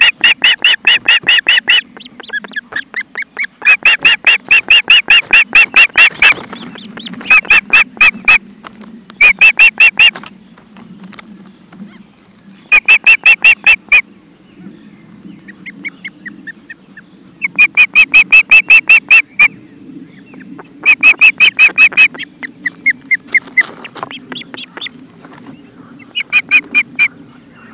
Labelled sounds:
Western Osprey (Pandion haliaetus)
- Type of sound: call